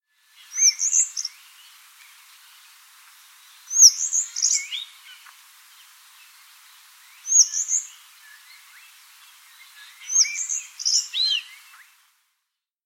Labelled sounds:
Fiscal Flycatcher (Melaenornis silens)
- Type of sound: call
- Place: Bathurst, Kap River District, Eastern Cape, South Africa
- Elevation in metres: 190
- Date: 2017-01-06 07:34